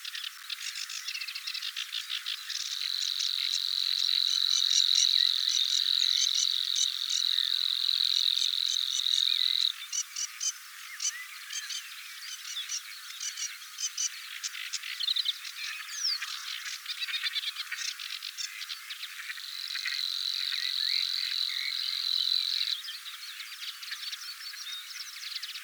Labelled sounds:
Savi's Warbler (Locustella luscinioides)
- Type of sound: song
- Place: Westbroek, De Bilt, Utrecht, Netherlands
- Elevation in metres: 0
- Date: 2017-04-01 13:10